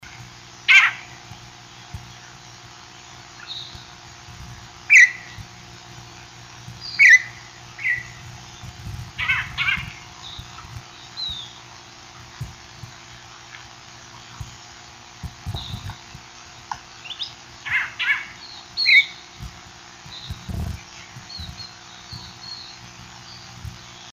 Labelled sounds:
White-edged Oriole (Icterus graceannae)
- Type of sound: call
- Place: Quebrada Frejolillo, Peru
- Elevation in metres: 500
- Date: 2007-11-06 10:00